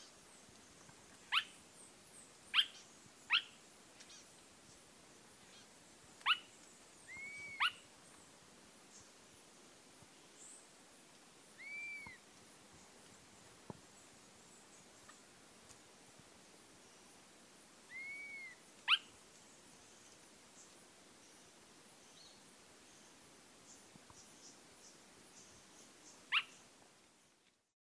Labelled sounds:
Blackish Tapaculo (Scytalopus latrans)
- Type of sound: song